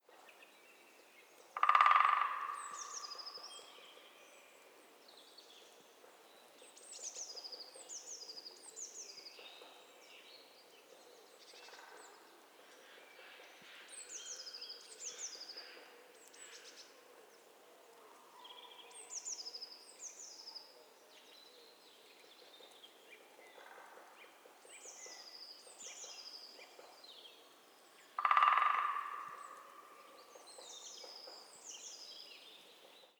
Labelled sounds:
Great Spotted Woodpecker (Dendrocopos major)
- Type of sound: drumming
- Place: Gießen (near Hungen), Gießen, Hessen, Germany
- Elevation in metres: 220
- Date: 2021-02-28 12:00